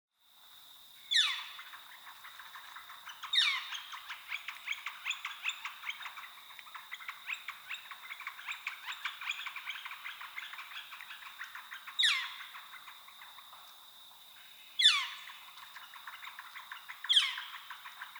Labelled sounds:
Northern Flicker (Colaptes auratus)
- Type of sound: call
- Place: Tosohatchee Wildlife Management Area, Orange County, Florida, United States
- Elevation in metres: 10
- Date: 2014-03-11 08:21